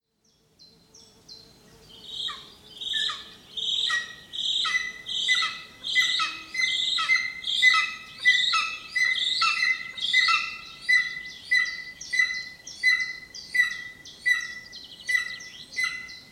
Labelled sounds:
Golden Eagle (Aquila chrysaetos)
- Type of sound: begging call, call
- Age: adult, juvenile
- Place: Vindeln, Vindeln Municipality, Västerbottens län, Sweden
- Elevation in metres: 170
- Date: 2020-06-30 10:00
- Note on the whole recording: Recorded during passive bioaucustic monitoring of breeding pair